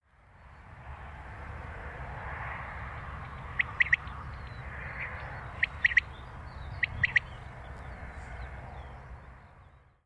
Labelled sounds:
Common Quail (Coturnix coturnix)
- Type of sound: song
- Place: Berlin, Berlin, Germany
- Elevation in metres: 70
- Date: 2014-06-10 00:00